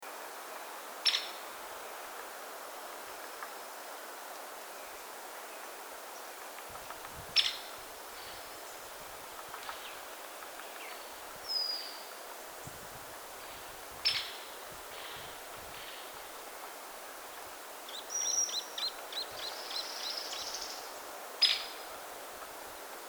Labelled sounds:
White-headed Woodpecker (Leuconotopicus albolarvatus)
- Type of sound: call, calling whilst foraging
- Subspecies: gravirostris
- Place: Chilao Visitor Center, San Gabriel Mountains, Los Angeles County, CA, United States
- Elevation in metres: 1600
- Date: 2015-05-07 08:30